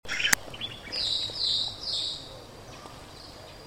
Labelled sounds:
Senegal Parrot (Poicephalus senegalus)
- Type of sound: flight call
- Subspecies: versteri
- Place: Mole National Park, Ghana
- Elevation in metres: 460
- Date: 2014-04-02 11:00
- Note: One nice flight call